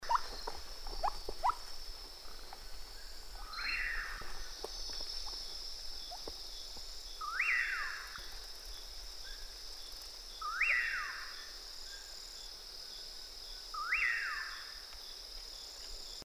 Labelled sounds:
Pauraque (Nyctidromus albicollis)
- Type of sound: call, song
- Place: Chan Chich lodge, Belize
- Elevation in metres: 140
- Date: 2019-03-06 05:42